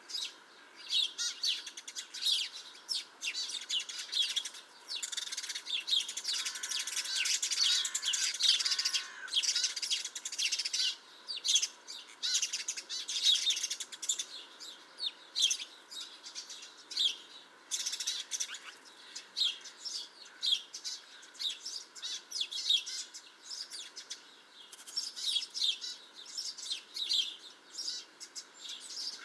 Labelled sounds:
Eurasian Tree Sparrow (Passer montanus)